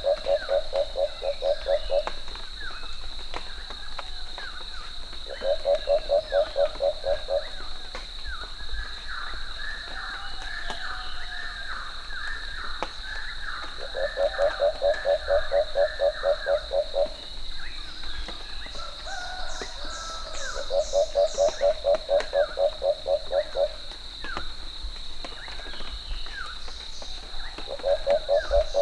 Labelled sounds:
Alor Boobook (Ninox plesseni)
- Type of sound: song